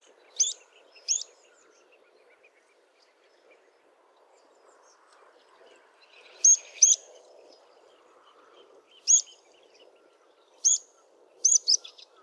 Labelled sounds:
European Rock Pipit (Anthus petrosus)
- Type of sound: flight call
- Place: Plouezoc'h, Finistère, Bretagne, France
- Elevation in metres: 50
- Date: 2013-12-29